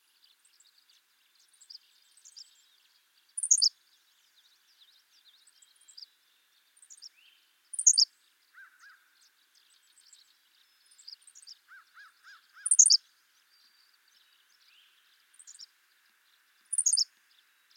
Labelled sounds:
Henslow's Sparrow (Centronyx henslowii)
- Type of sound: song